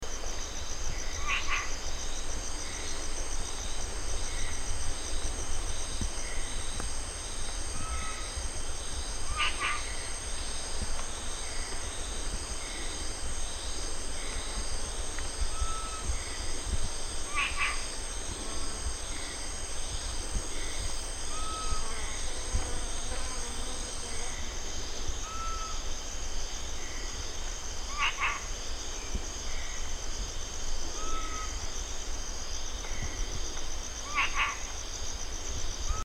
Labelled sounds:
Sulphur-bellied Tyrant-Manakin (Neopelma sulphureiventer)
- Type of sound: song
- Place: Rio Branco, Acre, Brazil
- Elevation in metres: 220
- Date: 2013-10-13 11:30